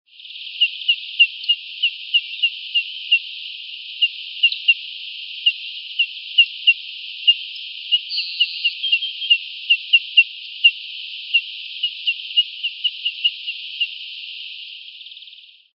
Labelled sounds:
Spotted Nothura (Nothura maculosa)
- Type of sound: song
- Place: Estancia San Juan Poriahu, Corrientes, Argentina
- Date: 1998-04-09